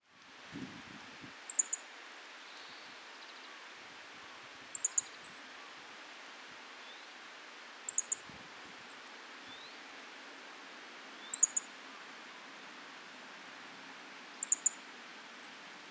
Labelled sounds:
Meadow Bunting (Emberiza cioides)
- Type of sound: call
- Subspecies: ciopsis
- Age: adult
- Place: Nantan, Kyoto, Japan
- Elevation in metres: 260
- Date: 2013-03-05 12:34
- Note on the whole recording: Typical call between 6,000-11,000Hz